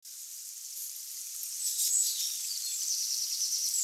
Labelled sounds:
Eurasian Wren (Troglodytes troglodytes)
- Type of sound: song
- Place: Colomars, Alpes-Maritimes, Provence-Alpes-Côte d'Azur, France
- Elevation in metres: 160
- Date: 2009-04-19 14:00